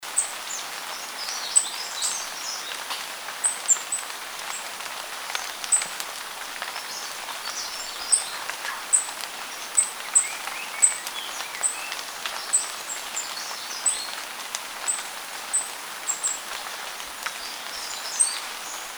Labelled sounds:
Red-breasted Pygmy Parrot (Micropsitta bruijnii)
- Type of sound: call
- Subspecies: rosea
- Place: Chupukama Ridge Guadalcanal 1360m, Solomon Islands
- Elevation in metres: 1400
- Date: 2015-09-12 12:30